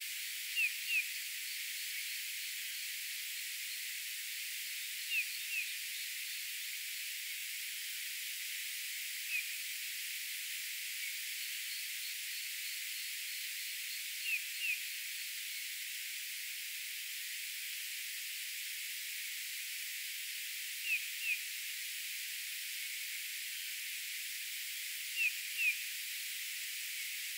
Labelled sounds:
Eurasian Bullfinch (Pyrrhula pyrrhula)
- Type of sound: call, song
- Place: Siebentischwald, Augsburg, Bavarian Swabia, Bavaria, Germany
- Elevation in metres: 500
- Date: 2015-02-17 10:00